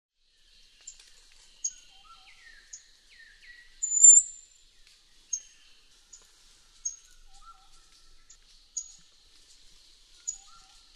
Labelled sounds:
Green Twinspot (Mandingoa nitidula)